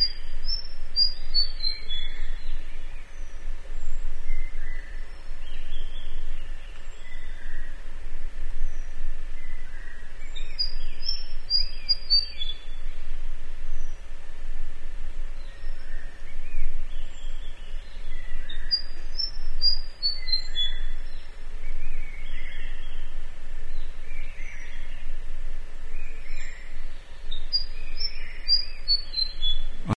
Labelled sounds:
White-throated Fantail (Rhipidura albicollis)
- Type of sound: song